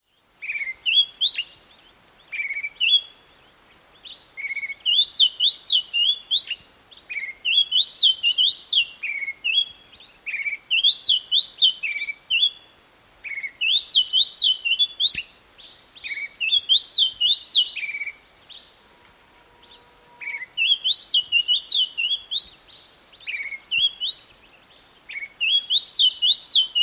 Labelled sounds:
White-browed Scrub Robin (Cercotrichas leucophrys)
- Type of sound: song
- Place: Sibuya Private Reserve, Port Alfred, Western District, Eastern Cape, South Africa
- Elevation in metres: 40
- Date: 2021-05-13 10:04
- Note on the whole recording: Calling from top of tree in valley bush